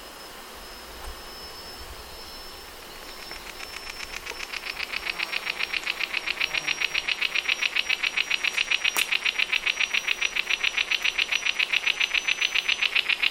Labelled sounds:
Brown Bush Warbler (Locustella luteoventris)
- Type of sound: song